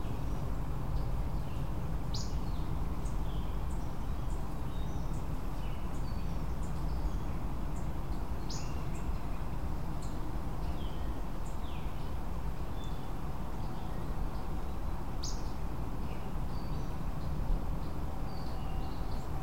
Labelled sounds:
Acadian Flycatcher (Empidonax virescens)